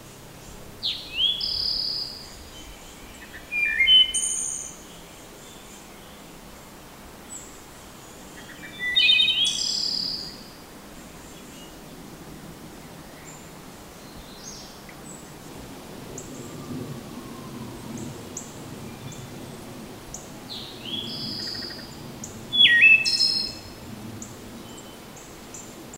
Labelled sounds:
Wood Thrush (Hylocichla mustelina)
- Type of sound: song